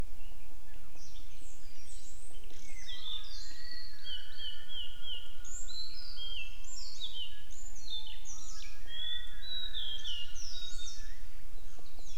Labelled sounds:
Palani Laughingthrush (Montecincla fairbanki)
- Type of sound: song
- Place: Kodaikanal, Dindigul, Tamil Nadu, India
- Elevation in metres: 2100
- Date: 2018-08-03 06:00